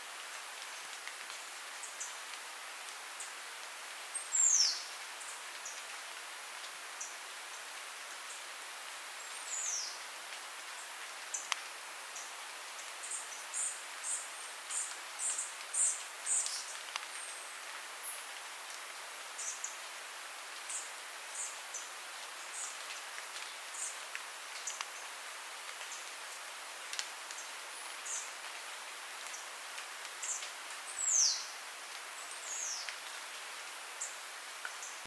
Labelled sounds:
Yellow-throated Tanager (Iridosornis analis)
- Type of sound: call